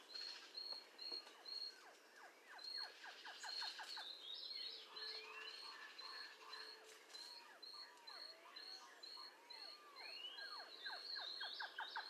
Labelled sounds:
Citreoline Trogon (Trogon citreolus)